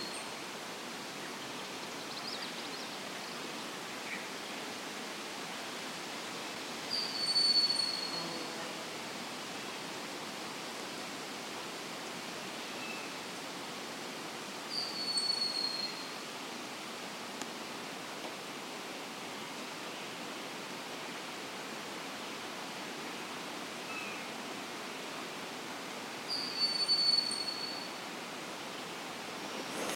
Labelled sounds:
Broad-winged Hawk (Buteo platypterus)
- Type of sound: call